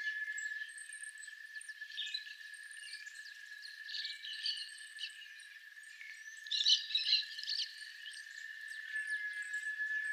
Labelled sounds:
Bolivian Blackbird (Oreopsar bolivianus)